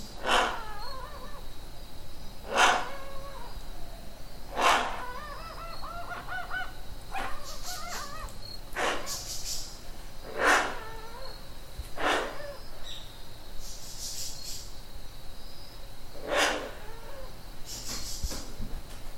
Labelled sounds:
Dusky-legged Guan (Penelope obscura)
- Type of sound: call
- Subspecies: bronzina
- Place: Secretário, Petrópolis, Rio de Janeiro, Brazil
- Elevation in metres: 550
- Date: 2018-06-02 18:00